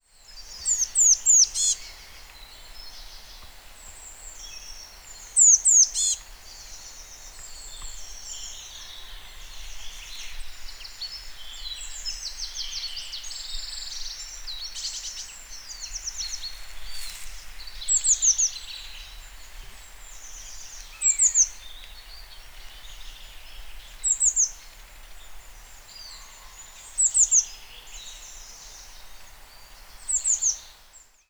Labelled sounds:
Eurasian Blue Tit (Cyanistes caeruleus)
- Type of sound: call
- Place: Northaw, Herts, United Kingdom
- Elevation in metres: 120
- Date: 2024-03-16 10:17